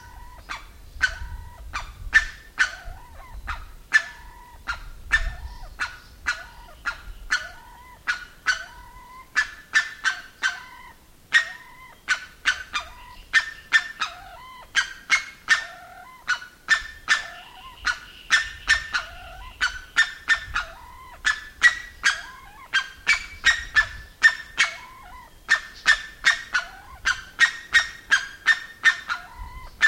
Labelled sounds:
Band-tailed Guan (Penelope argyrotis)
- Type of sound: alarm call